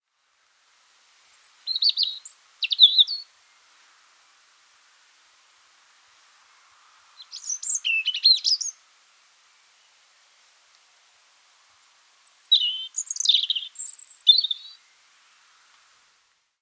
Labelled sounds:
European Robin (Erithacus rubecula)
- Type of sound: song
- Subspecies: rubecula
- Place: Isla de la Gomera (near San Sebastián de La Gomera), Santa Cruz de Tenerife, Canarias, Spain
- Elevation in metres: 1200
- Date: 2015-02-26 16:00
- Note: ssp: sometimes referred to as E r microrhynchus. Contrary to some reports, E r superbus is not present at La Gomera